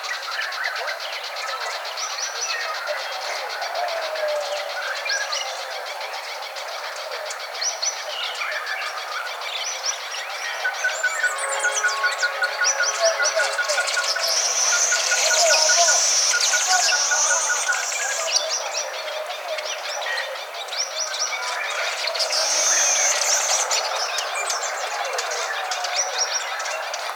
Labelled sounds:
Vieillot's Black Weaver (Ploceus nigerrimus)
- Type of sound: call, song
- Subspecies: castaneofuscus
- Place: Ajebandele, Ijebu East, Ogun State, Nigeria
- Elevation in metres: 80
- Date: 2018-02-01 10:00